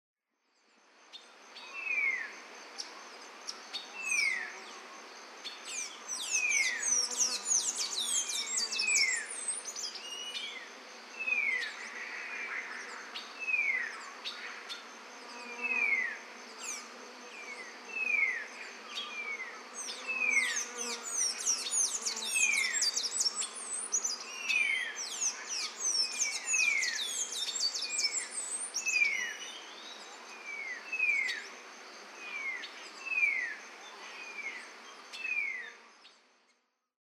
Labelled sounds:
Palm Tanager (Thraupis palmarum)
- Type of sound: song
- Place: Carajás, Aguas Claras area, Pará, Brazil
- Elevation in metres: 320
- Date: 2015-07-14 13:30